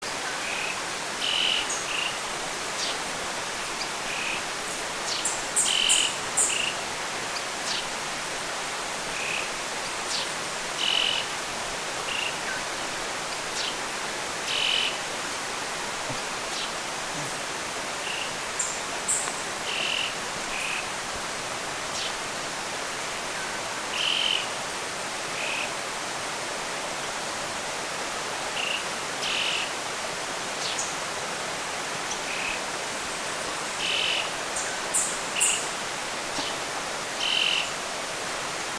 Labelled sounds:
Bronze-green Euphonia (Euphonia mesochrysa)
- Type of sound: call, song
- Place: V/Campucana Mocoa, Putumayo, Colombia
- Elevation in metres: 1100
- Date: 2016-01-26 12:00